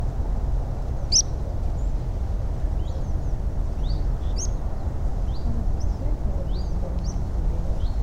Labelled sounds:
Water Pipit (Anthus spinoletta)
- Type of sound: flight call
- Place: Rekken, Berkelland, Gelderland, Netherlands
- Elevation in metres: 20
- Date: 2023-10-14 09:00